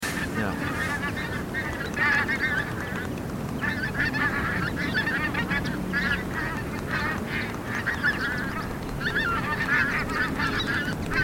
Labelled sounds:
Pink-footed Goose (Anser brachyrhynchus)
- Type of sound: flight call
- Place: Parnassia, Netherlands
- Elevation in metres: 10
- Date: 2014-10-11 09:00